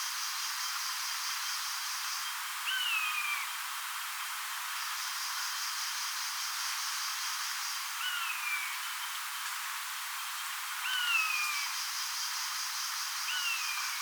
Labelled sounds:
Mountain Buzzard (Buteo oreophilus)
- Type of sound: call